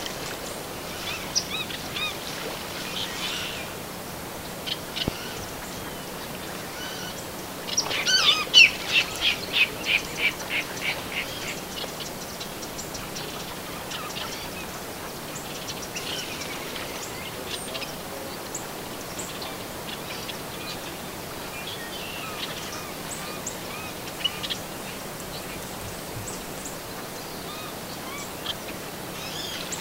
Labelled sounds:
Sora (Porzana carolina)
- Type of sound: call